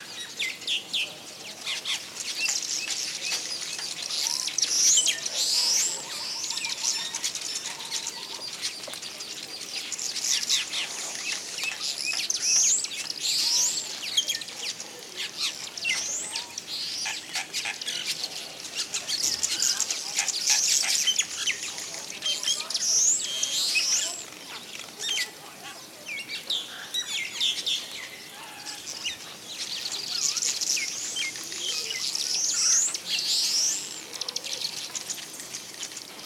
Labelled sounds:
Village Weaver (Ploceus cucullatus)
- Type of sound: call
- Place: Grand Gaube, Rivière du Rempart District, Mauritius
- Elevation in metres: 10
- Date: 2010-09-10 17:00
- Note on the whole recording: communal roost in palms